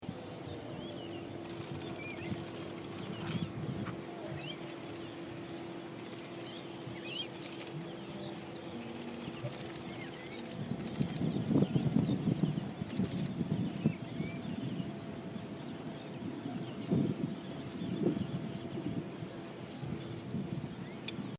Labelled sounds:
Pacific Golden Plover (Pluvialis fulva)
- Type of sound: call, flight call
- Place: Plymouth, Plymouth, Massachusetts, United States
- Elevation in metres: 0
- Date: 2013-07-20 18:30
- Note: Second state record, pending review and acceptance. Originally located by call note overhead, but not to species level. Bird landed on beach within a few hundred meters, took flight and circled us a few times, and moved on south after not more than 5 min. Army of great Massachusetts birders present at discovery--Iliff, both Trimbles, Davies, Seitz, Johnson, Faherety, Garvey, and so on. Many photos were taken at the time, as can be heard in the background of the recording. Appears to be an adult female. Recording not modified other than trimming out playback from other folks, and trimmed fainter and weaker calls. Bird did not give full "keeowee" call but once or twice overhead